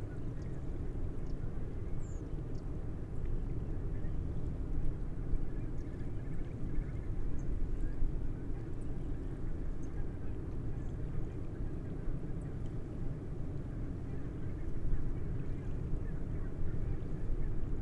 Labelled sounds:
Pink-footed Goose (Anser brachyrhynchus)